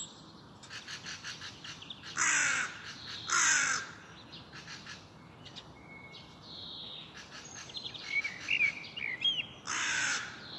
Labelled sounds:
Hooded Crow (Corvus cornix)
- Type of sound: alarm call